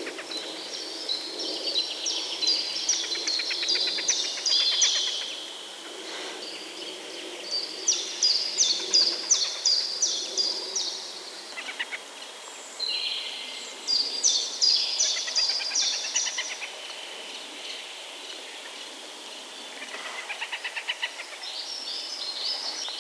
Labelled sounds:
Hen Harrier (Circus cyaneus)
- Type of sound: display call, flight call, song
- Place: Gambaiseuil, Yvelines, Île-de-France, France
- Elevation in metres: 130
- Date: 2018-03-25 08:30